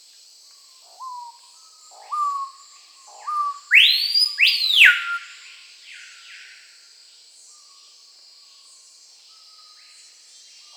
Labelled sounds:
Screaming Piha (Lipaugus vociferans)
- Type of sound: song
- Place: Reserva Natural Palmarí, Rio Javarí, AM, Brazil
- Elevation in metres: 80
- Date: 2018-08-25 11:00